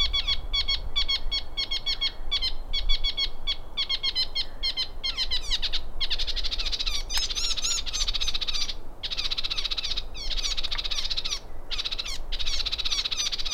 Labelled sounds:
Yunnan Nuthatch (Sitta yunnanensis)
- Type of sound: call